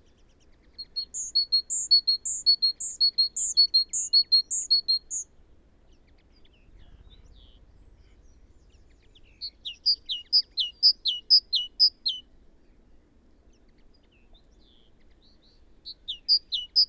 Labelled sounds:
Great Tit (Parus major)
- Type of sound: song